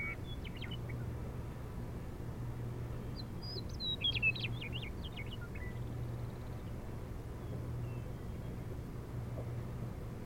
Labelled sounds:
Western Meadowlark (Sturnella neglecta)